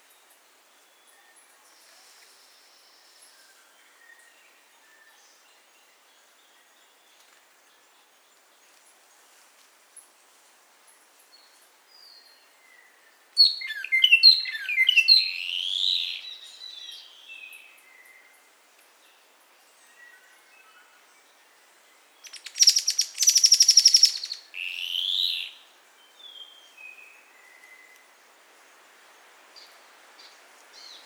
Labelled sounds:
Yellowhead (Mohoua ochrocephala)